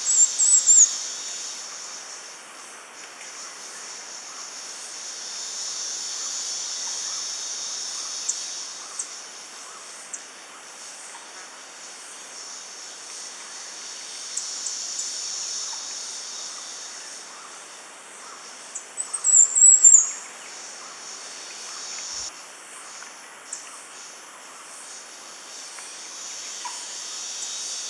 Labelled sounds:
Chestnut-crowned Warbler (Phylloscopus castaniceps)
- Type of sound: song